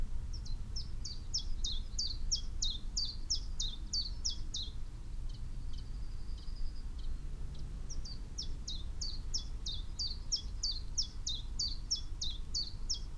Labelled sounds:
Common Chiffchaff (Phylloscopus collybita)
- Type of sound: song
- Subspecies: collybita
- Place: Ryedale District (near Helperthorpe), North Yorkshire, England, United Kingdom
- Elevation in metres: 80
- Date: 2022-07-15 07:05